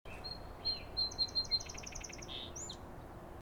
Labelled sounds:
Song Sparrow (Melospiza melodia)
- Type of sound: song
- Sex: male
- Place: Thacker Regional Park (near Hope), Fraser Valley, British Columbia, Canada
- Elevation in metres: 60
- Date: 2020-05-02 18:00